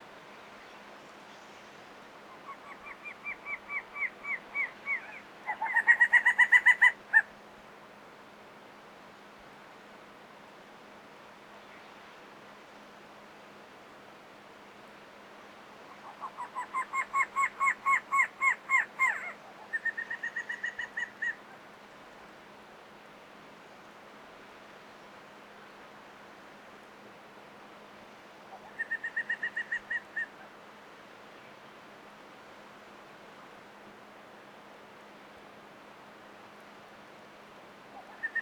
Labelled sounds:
Koepcke's Screech Owl (Megascops koepckeae)
- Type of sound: song
- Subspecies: koepckeae
- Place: Laguna de Llanganuco, Cordillera Blanca, Peru
- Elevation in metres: 3800
- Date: 2018-03-14 04:00